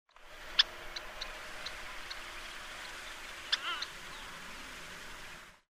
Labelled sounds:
Red-necked Phalarope (Phalaropus lobatus)
- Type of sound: call
- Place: Maishukur, Kazakhstan
- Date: 2023-05-28 07:00